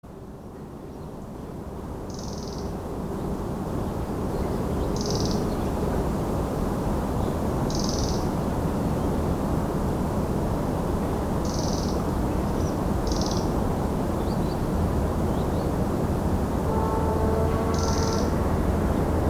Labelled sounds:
Red-breasted Flycatcher (Ficedula parva)
- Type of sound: call
- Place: Cheboksary, gorod Cheboksary, Chuvash Republic, Russian Federation
- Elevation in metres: 160
- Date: 2019-09-01 17:00